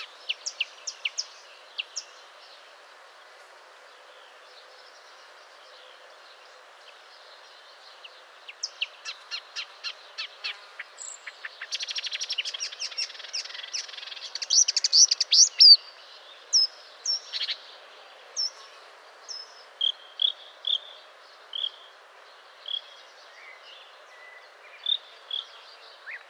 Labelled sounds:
Marsh Warbler (Acrocephalus palustris)
- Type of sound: song